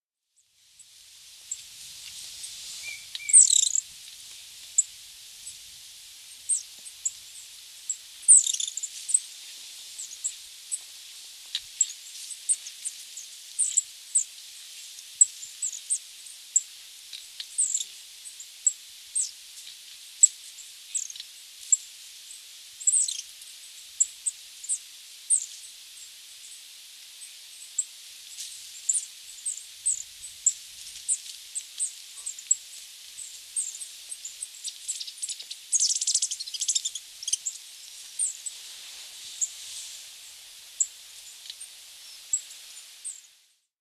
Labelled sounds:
Unstreaked Tit-Tyrant (Uromyias agraphia)
- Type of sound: call
- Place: Abra Malaga area, Cuzco, Peru
- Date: 2009-08-01 09:00
- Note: ID certainty 100%. (Archiv. tape 547 side A track 132 seq. A)